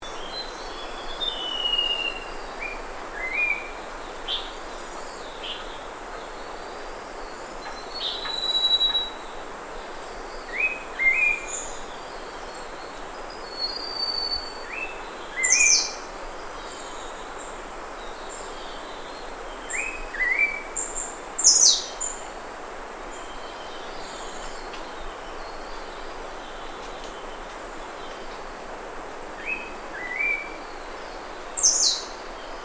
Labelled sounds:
Horsfield's Babbler (Malacocincla sepiaria)
- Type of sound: song
- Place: Gunung Gede National Park, Java, Indonesia
- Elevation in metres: 1350
- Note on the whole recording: three notes